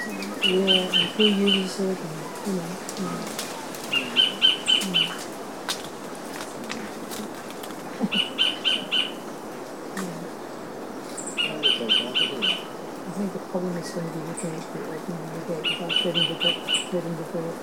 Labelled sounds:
Sacred Kingfisher (Todiramphus sanctus)
- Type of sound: call